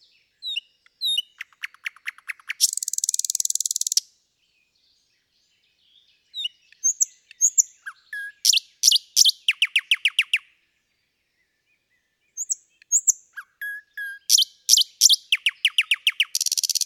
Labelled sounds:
Thrush Nightingale (Luscinia luscinia)
- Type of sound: song